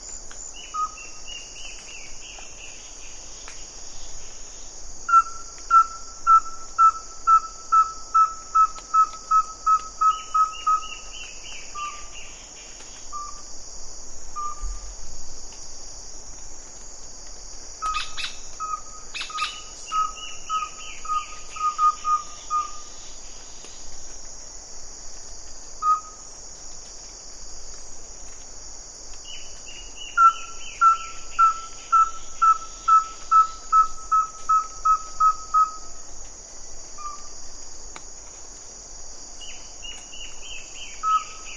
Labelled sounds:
Rusty-belted Tapaculo (Liosceles thoracicus)